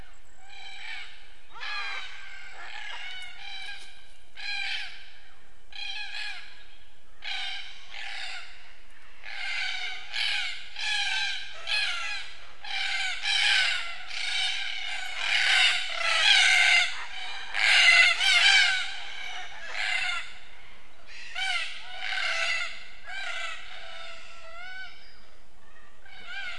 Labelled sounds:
Red-tailed Black Cockatoo (Calyptorhynchus banksii)
- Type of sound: song
- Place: K10, Kakadu, West Arnhem Shire, Northern Territory, Australia
- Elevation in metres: 40
- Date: 2018-05-04 06:50
- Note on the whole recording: Quite raucous typical notes